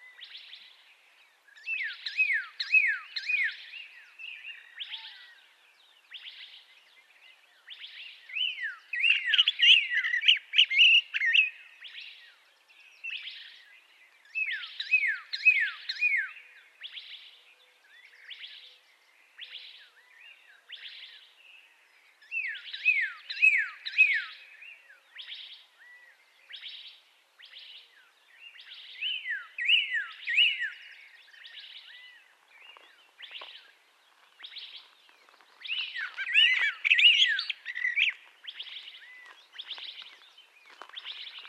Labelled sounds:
Pyrrhuloxia (Cardinalis sinuatus)
- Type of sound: song